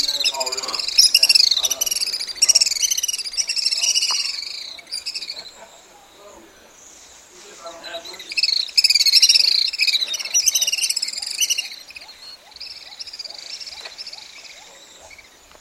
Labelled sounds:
House Swift (Apus nipalensis)
- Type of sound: call
- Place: Fraser's Hill, Pahang, Malaysia
- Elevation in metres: 1200
- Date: 2013-09-12 11:30
- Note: Several birds nesting under the eves